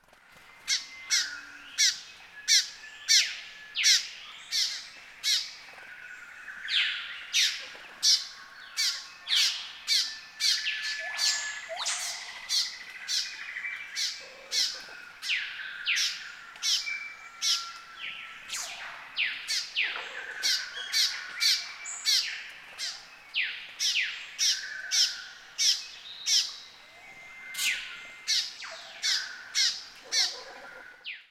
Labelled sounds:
Pale-yellow Robin (Tregellasia capito)
- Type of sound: call
- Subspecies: capito
- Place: Rocky Creek Dam, Dunoon, New South Wales, Australia
- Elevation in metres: 190
- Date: 2015-10-17 08:00